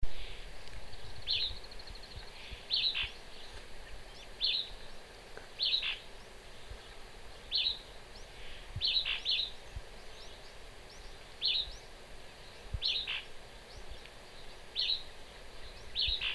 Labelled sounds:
Sierran Elaenia (Elaenia pallatangae)
- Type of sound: dawn song
- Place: Wayqecha Research Station, Manu Road, Peru
- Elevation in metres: 2900
- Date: 2015-06-07 05:30